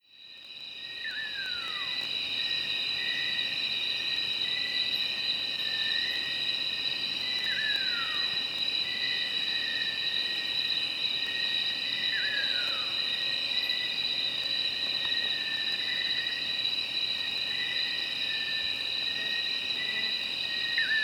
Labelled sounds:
Great Eared Nightjar (Lyncornis macrotis)
- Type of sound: song
- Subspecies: macrotis
- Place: Mount Apo National Park, Mindanao, Philippines
- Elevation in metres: 915
- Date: 1985-03-20 18:00